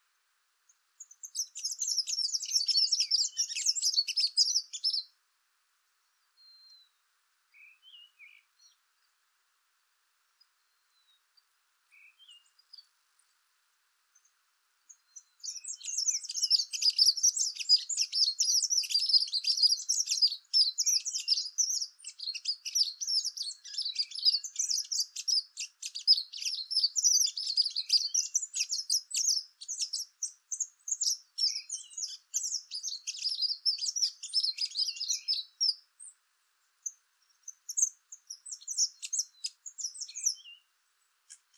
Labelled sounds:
Moustached Flowerpiercer (Diglossa mystacalis)
- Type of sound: song
- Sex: male
- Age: adult
- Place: Corani pipeline road, Chapare, Cochabamba Department, Bolivia
- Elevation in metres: 3300
- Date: 2023-12-16 9:31
- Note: with -16 dB noise suppression